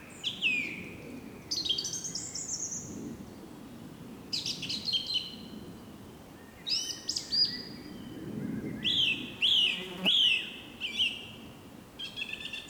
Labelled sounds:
Song Thrush (Turdus philomelos)
- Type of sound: song